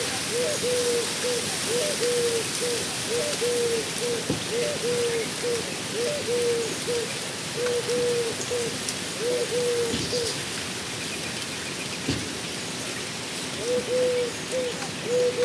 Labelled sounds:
Eurasian Collared Dove (Streptopelia decaocto)
- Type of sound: song
- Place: Luz de Tavira (near Santa Luzia), Tavira, Faro, Portugal
- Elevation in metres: 10
- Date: 2019-03-07 17:12